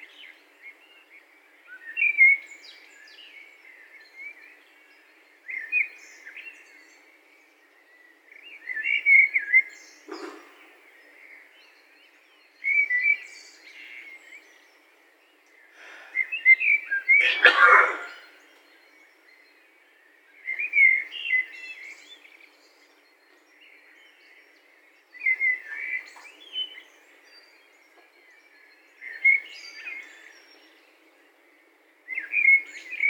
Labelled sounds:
Common Blackbird (Turdus merula)
- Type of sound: song